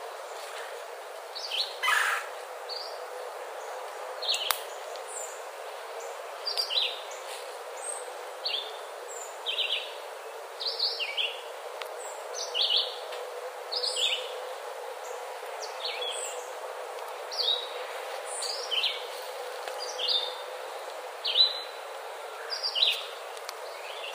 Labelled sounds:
Red-eyed Vireo (Vireo olivaceus)
- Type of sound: song
- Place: Dover, Kent County, Delaware, United States
- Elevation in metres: 10
- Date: 2016-05-15 10:00
- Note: Bird singing in a tree in the woods. Filtered and amplified